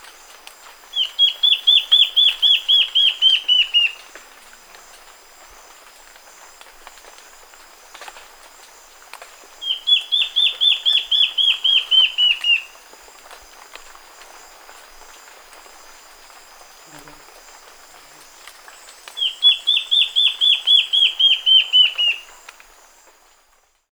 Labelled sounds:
Black-faced Antbird (Myrmoborus myotherinus)
- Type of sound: canto